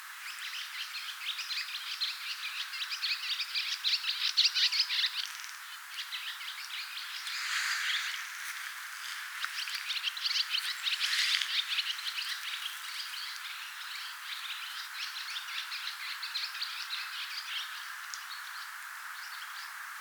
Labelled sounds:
Barn Swallow (Hirundo rustica)
- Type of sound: song
- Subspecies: tytleri
- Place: Rechka Mishiha village at Baikal Ringing Station, Tankhoy, Irkutsk, Russian Federation
- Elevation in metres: 461
- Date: 2018-05-27 16:23